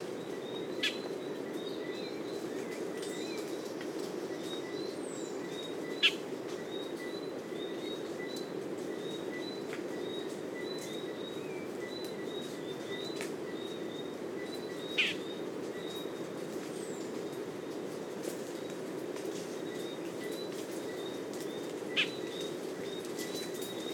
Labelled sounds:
St. Lucia Oriole (Icterus laudabilis)
- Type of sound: call
- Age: adult
- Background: tree frog (E. johnstonei)
- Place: Dauphin, St Lucia
- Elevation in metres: 10
- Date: 2005-07-14 17:30